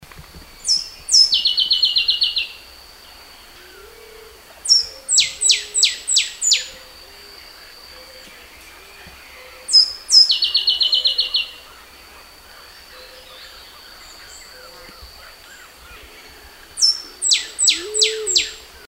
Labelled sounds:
Green-backed Sparrow (Arremonops chloronotus)
- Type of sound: song
- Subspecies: chloronotus
- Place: Tikal National Park, old airstrip, Peten, Guatemala
- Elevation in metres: 240
- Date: 2013-03-11 07:30